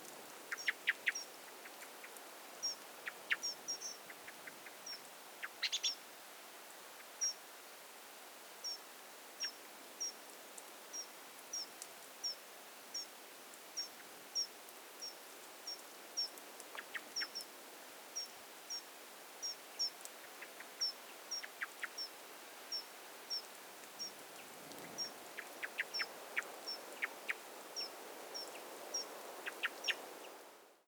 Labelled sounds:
Song Thrush (Turdus philomelos)
- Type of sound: alarm call